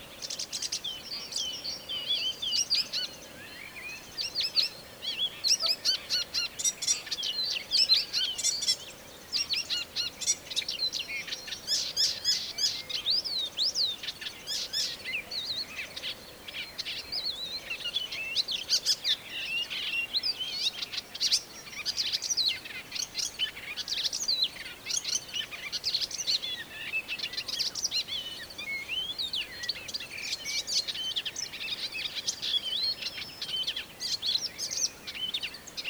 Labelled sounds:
Icterine Warbler (Hippolais icterina)
- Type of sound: song
- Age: adult
- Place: Aggtelek, Baradla-barlang (near Aggtelek), Edelény District, Borsod-Abaúj-Zemplén, Hungary
- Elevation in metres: 340
- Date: 2012-05-06 06:30
- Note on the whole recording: Not modified. Near the hotel grounds, open area with bushes and small trees. Same bird as on XC871916